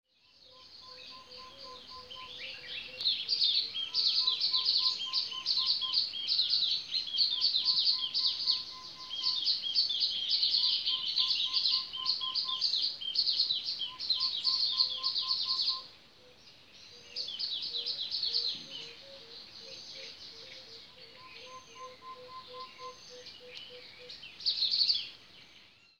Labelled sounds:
White-chinned Prinia (Schistolais leucopogon)
- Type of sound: song
- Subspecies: reichenowi
- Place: Madende Creek, Busia County, Kenya
- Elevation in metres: 1200
- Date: 2017-12-03 12:00